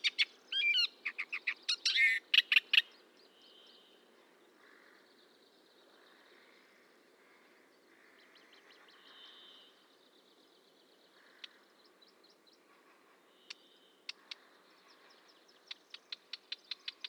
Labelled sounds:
Thick-billed Warbler (Arundinax aedon)
- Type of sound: song